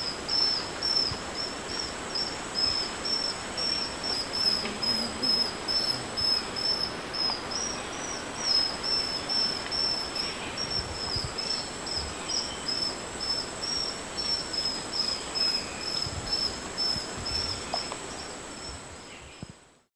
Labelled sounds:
Cinnamon Neopipo (Neopipo cinnamomea)